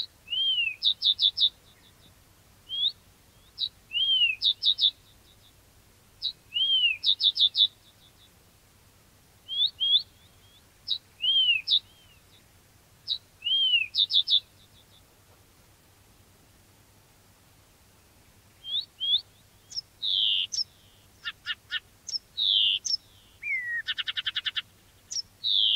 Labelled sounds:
Blyth's Reed Warbler (Acrocephalus dumetorum)